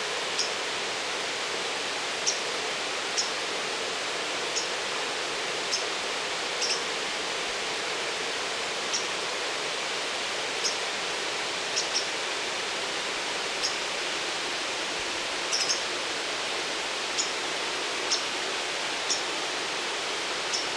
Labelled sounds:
Rufous-breasted Leaftosser (Sclerurus scansor)
- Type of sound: call